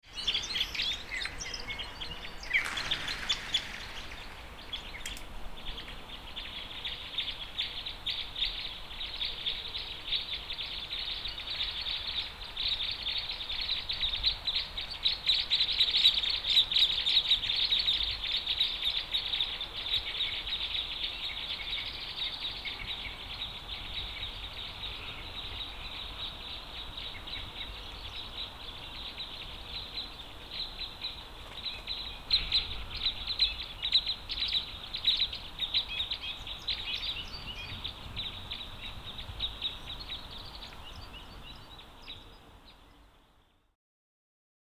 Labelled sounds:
Red Crossbill (Loxia curvirostra)
- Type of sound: alarm call, flight call
- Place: Gmina Lipowiec Kościelny (near Cegielnia Lewicka), mławski, mazowieckie, Poland
- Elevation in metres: 160
- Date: 2014-02-10 13:30